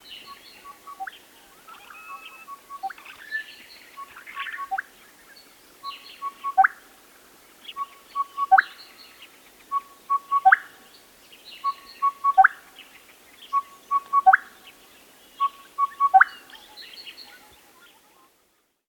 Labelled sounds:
Crested Bellbird (Oreoica gutturalis)
- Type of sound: call, song
- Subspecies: gutturalis
- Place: Euabalong, New South Wales, Australia
- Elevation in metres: 170
- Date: 2017-09-11 06:30
- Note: Variation on the usual call